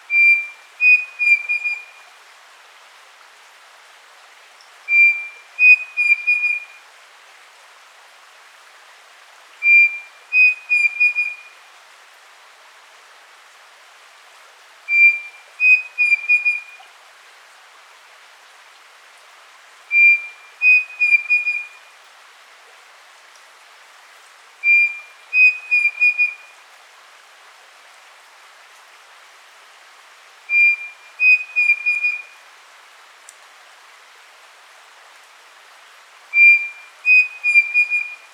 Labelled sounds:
Pavonine Cuckoo (Dromococcyx pavoninus)
- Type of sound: song